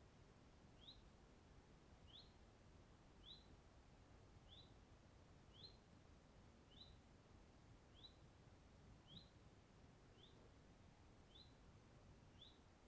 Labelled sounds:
Common Chiffchaff (Phylloscopus collybita)